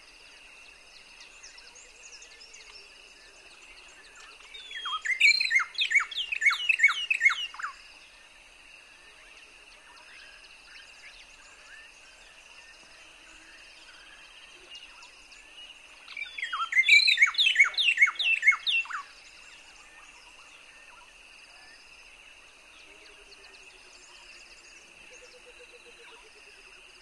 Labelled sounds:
White-browed Robin-Chat (Cossypha heuglini)